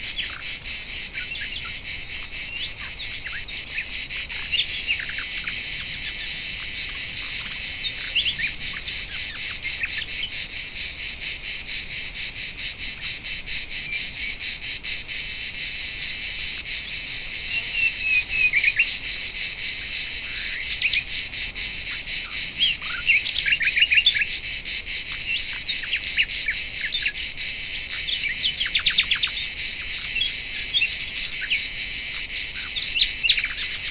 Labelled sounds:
Common Nightingale (Luscinia megarhynchos)
- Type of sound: song